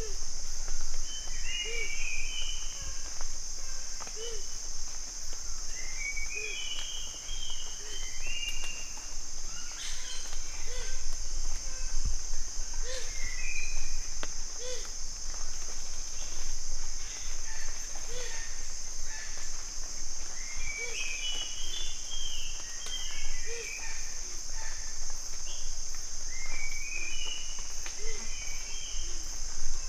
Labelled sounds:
Bay Coucal (Centropus celebensis)
- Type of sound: call